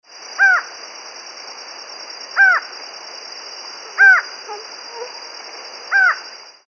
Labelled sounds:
Variable Antshrike (Thamnophilus caerulescens)
- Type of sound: song
- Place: Acambuco, Tartagal, Salta, Argentina
- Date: 2005-03-31